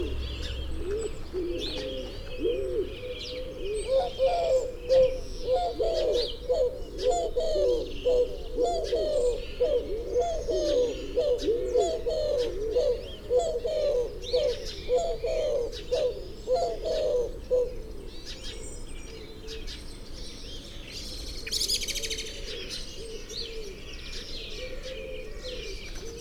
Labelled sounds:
Eurasian Collared Dove (Streptopelia decaocto)
- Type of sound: call, flight call
- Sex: male
- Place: Ryedale District (near Helperthorpe), North Yorkshire, England, United Kingdom
- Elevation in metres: 80
- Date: 2012-02-29 06:44
- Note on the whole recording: Collared dove soundscape ... unfiltered ... parabolic